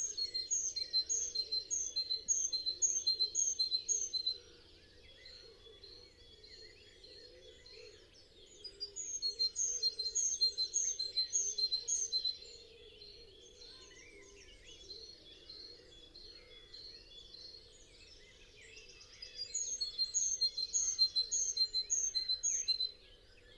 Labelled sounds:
Great Tit (Parus major)
- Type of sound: song